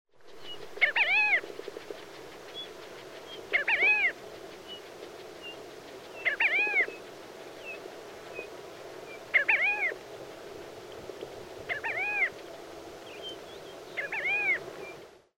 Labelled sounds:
Namaqua Sandgrouse (Pterocles namaqua)
- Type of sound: call
- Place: Brandvlei area, Northern Cape, South Africa
- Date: 2017-09-21 09:00